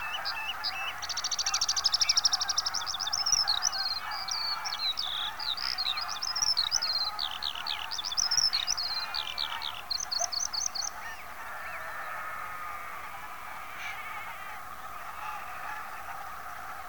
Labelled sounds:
Eurasian Skylark (Alauda arvensis)
- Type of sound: song